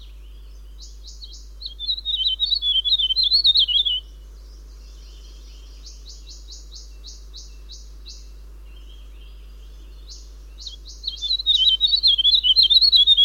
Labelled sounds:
Slaty-backed Flycatcher (Ficedula erithacus)
- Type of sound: song
- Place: Wolong, near Wo Yu Ping, China
- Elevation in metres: 2500
- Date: 1990-06-15 07:00
- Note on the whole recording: Ficedula hodgsonii should be called Ficedula sordida, as Muscicapella hodgsoni has been moved to Ficedula, and has priority (Zuccon 2011. Bull. Brit. orn. Cl. 131: 196-199